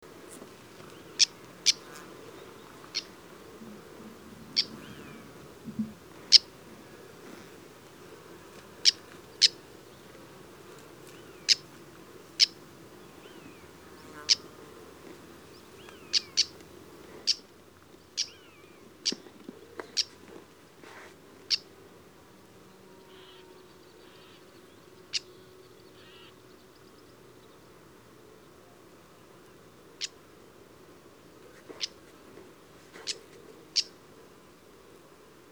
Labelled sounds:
Marmora's Warbler (Curruca sarda)
- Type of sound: alarm call
- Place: Partinello, Corse-du-Sud, Corsica, France
- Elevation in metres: 300
- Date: 2001-03-27 11:00